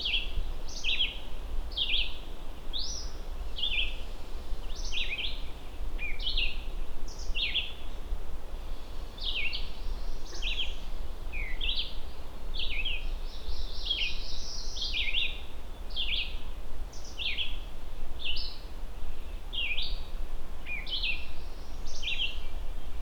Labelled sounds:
Red-eyed Vireo (Vireo olivaceus)
- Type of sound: song